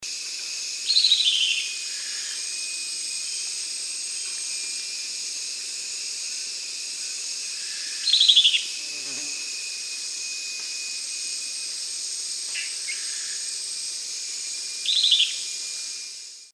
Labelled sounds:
Olivaceous Flatbill (Rhynchocyclus olivaceus)
- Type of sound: song
- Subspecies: sordidus
- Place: Borba, Amazonas, Brazil
- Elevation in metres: 30
- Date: 2004-08-13 10:41